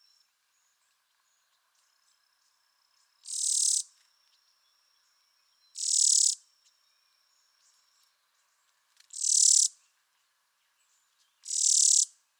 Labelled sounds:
Crescent-chested Warbler (Oreothlypis superciliosa)
- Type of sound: song